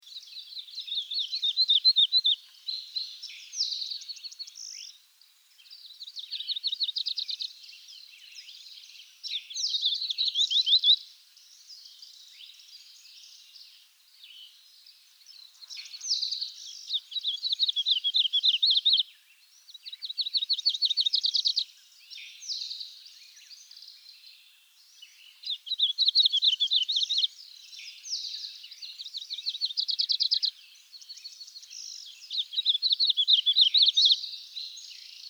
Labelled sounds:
Painted Whitestart (Myioborus pictus)
- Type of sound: call, dawn song
- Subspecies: pictus
- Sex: male
- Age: adult
- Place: Pinery Canyon, Chiricahua Mountains, Cochise County, Arizona, United States
- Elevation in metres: 2100
- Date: 2020-06-25 05:14
- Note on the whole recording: not seen; about 15 m up in a conifer on a steep slope above in a partially burned woodland; some interspersed call notes as part of dawn song